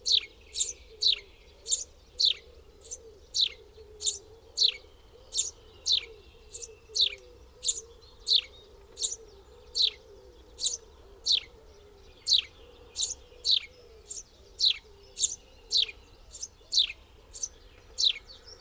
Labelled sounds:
Eurasian Tree Sparrow (Passer montanus)
- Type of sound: call